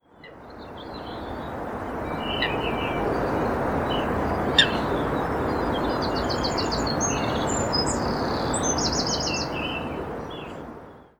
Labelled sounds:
Eurasian Coot (Fulica atra)
- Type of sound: call
- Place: Wyken Slough Park, Coventry, West Midlands, England, United Kingdom
- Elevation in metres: 90
- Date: 2018-04-08 14:42